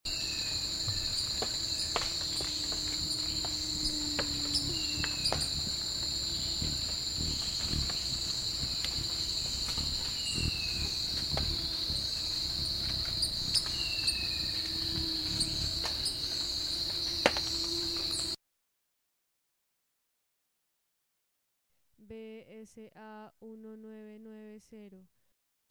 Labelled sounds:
Straight-billed Hermit (Phaethornis bourcieri)